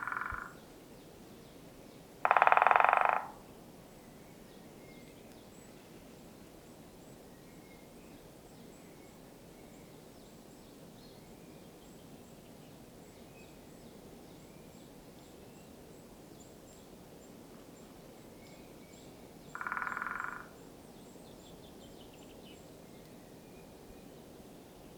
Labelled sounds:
Great Spotted Woodpecker (Dendrocopos major)
- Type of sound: drumming